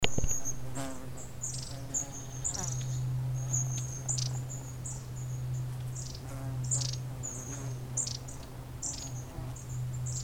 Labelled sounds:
Long-tailed Tit (Aegithalos caudatus)
- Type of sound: call
- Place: Nézsa, Rétsági, Nógrád County, Hungary
- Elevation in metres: 260
- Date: 2016-07-31 15:13